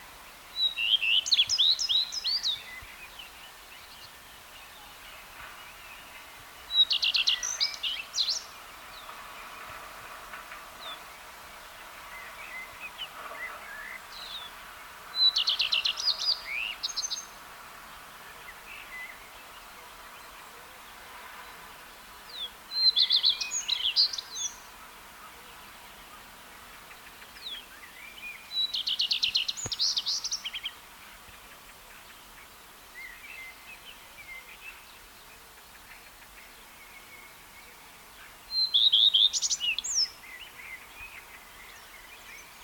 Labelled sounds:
Common Redstart (Phoenicurus phoenicurus)
- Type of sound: song
- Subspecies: phoenicurus
- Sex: male
- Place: Hofstetten-Flüh, Dorneck, Solothurn, Switzerland
- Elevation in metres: 500
- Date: 2020-04-29 10:00